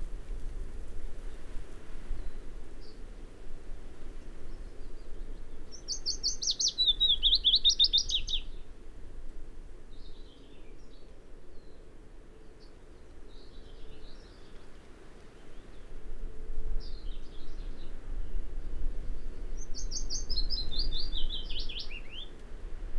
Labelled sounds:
Willow Warbler (Phylloscopus trochilus)
- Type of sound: song